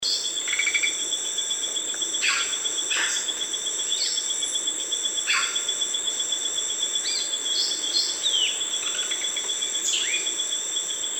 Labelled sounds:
Zimmer's Tody-Tyrant (Hemitriccus minimus)
- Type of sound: song
- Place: Cristalino Jungle Lodge, MT, Brazil
- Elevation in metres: 260
- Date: 2003-11-28 08:45
- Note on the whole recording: Serra trail - low, dry forest on rocky hilltop